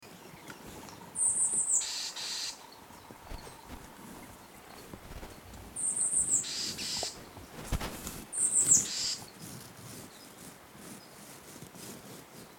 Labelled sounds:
Iriomote Tit (Sittiparus olivaceus)
- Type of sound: call
- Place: Iriomotejima, Ryukyu Islands, Japan
- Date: 2002-01-02
- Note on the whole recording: adult with juveniles